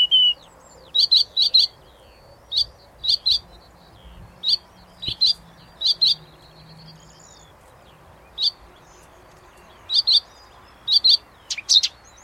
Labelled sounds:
Blyth's Reed Warbler (Acrocephalus dumetorum)
- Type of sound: song